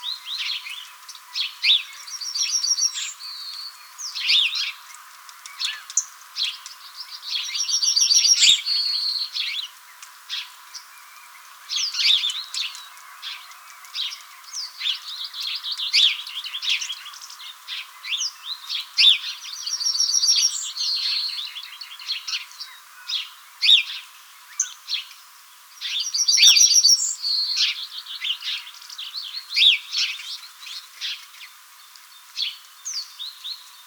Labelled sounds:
Yellowhammer (Emberiza citrinella)
- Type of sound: song
- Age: adult
- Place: Straumsbukta SNI, Norway
- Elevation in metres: 10
- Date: 2021-04-25 06:00